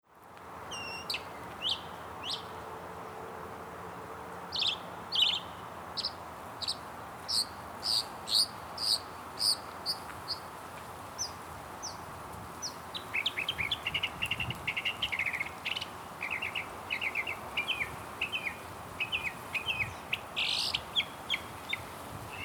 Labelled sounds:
Northern Mockingbird (Mimus polyglottos)
- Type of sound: song
- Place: Oakland, Alameda County, California, United States
- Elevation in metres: 0
- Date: 2020-02-23 14:30
- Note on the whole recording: Singing next to a busy trail. The mockingbird copies a Brown-headed cowbird, but not well. Or might it have been that the mockingbird heard a young cowbird that had not yet crystalized his song. High pass filter used in Audacity